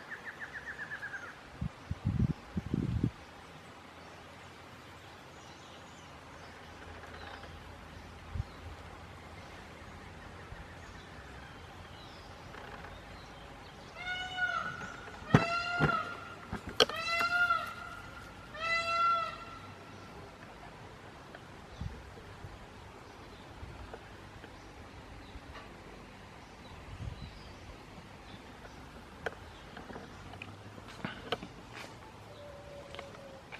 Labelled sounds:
Bar-crested Antshrike (Thamnophilus multistriatus)
- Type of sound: song